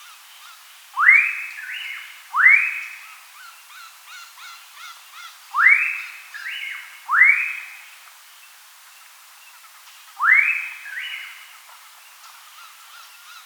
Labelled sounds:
Fülleborn's Boubou (Laniarius fuelleborni)
- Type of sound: call
- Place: Dibililo camp, Mafwemiro forest, Mpwapwa, Dodoma Region, Tanzania
- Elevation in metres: 1972
- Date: 2019-06-07 18:08